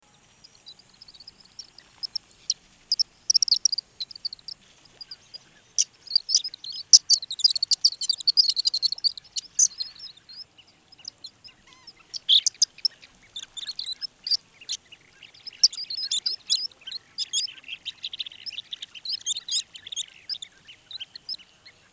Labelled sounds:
White-rumped Sandpiper (Calidris fuscicollis)
- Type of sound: call
- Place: Puerto Hamburgo, Riberalta, Beni, Bolivia
- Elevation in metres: 130
- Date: 2013-08-30 16:00
- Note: natural vocalization; calls from a flock of 15 or so birds in flight